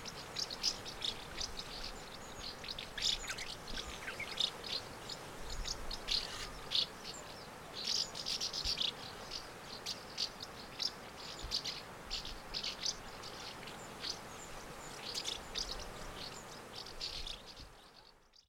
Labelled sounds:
Common House Martin (Delichon urbicum)